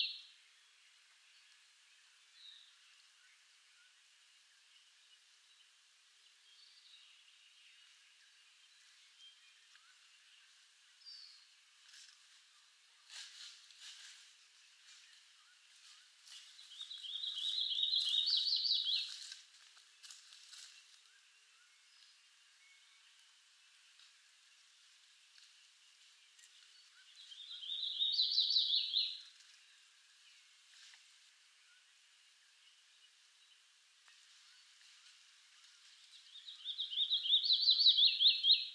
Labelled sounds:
Painted Whitestart (Myioborus pictus)
- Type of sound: song